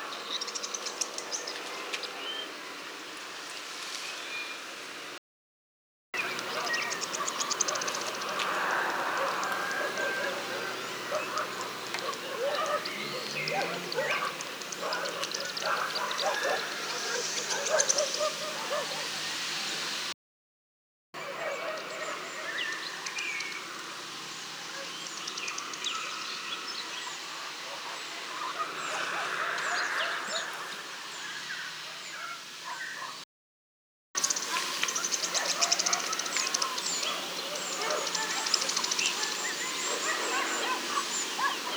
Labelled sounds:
White-fronted Swift (Cypseloides storeri)
- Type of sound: call
- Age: adult
- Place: Salto Santa Paula, Tacámbaro, Michoacán, Mexico
- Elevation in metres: 1700
- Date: 2016-06-12 07:30